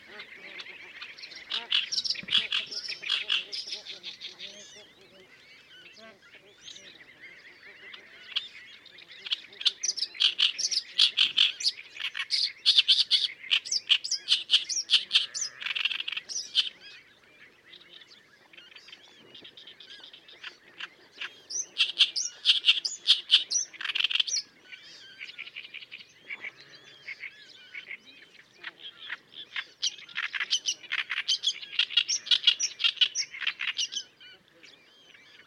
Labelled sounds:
Oriental Reed Warbler (Acrocephalus orientalis)
- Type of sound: song
- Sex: male
- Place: Rashaant, Bulgan, Mongolia
- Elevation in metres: 1300
- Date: 2018-06-21 06:30